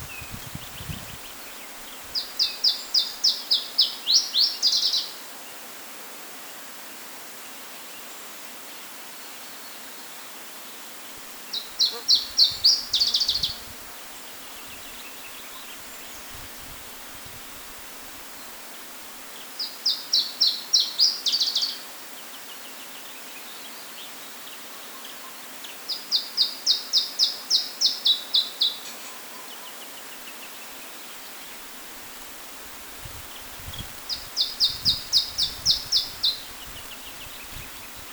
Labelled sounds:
Iberian Chiffchaff (Phylloscopus ibericus)
- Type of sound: song